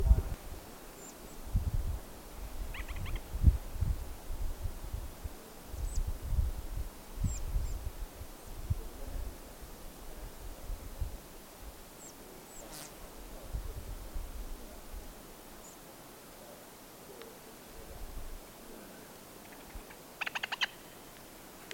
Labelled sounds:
Gough Moorhen (Gallinula comeri)
- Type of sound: call
- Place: Tristan da Cunha, United Kingdom
- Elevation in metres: 260
- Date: 2016-04-08 13:00